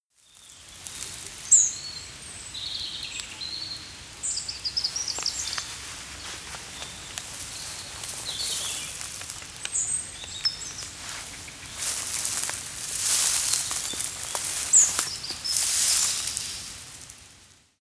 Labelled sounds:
Olive-backed Pipit (Anthus hodgsoni)
- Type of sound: flight call
- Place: Saint-Martin-de-Seignanx, Landes, Nouvelle-Aquitaine, France
- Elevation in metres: 60
- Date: 2022-10-03 11:50
- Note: The bird was in a bush, well seen. It calls twice as it flies away. filters used : amplify, high pass, fade in, fade out